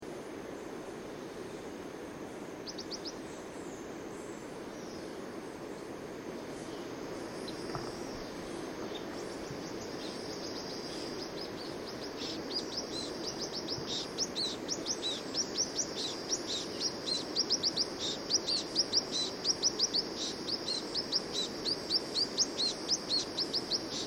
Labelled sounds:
Northern Tufted Flycatcher (Mitrephanes phaeocercus)
- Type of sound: song
- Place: Virgen del Socorro, Alajuela, Costa Rica
- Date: 2012-07-08 11:50